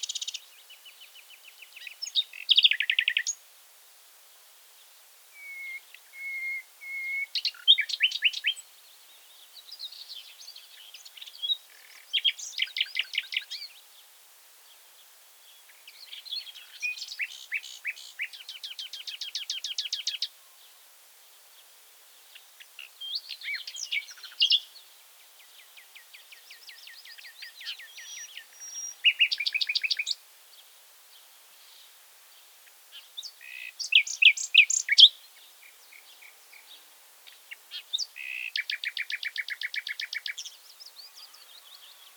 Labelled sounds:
Common Nightingale (Luscinia megarhynchos)
- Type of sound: song